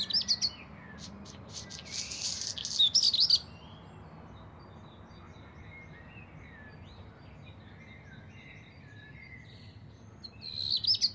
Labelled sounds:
Black Redstart (Phoenicurus ochruros)
- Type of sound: song